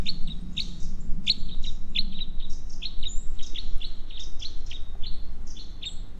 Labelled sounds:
Red Crossbill (Loxia curvirostra)
- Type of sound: flight call
- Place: Arrondissement d'Alençon (near La Lande-de-Goult), Orne, Normandy, France
- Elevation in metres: 300
- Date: 2023-11-29 11:31